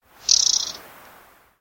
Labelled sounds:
Spectacled Warbler (Curruca conspicillata)
- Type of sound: alarm call
- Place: Ramat Negev Regional Council, Southern District, Israel
- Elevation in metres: 300
- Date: 2009-02-26 07:00